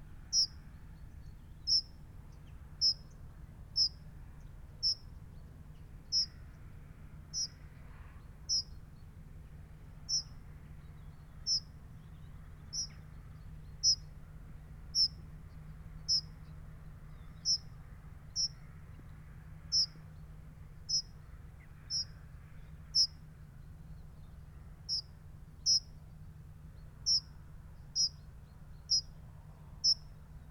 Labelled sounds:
Dunnock (Prunella modularis)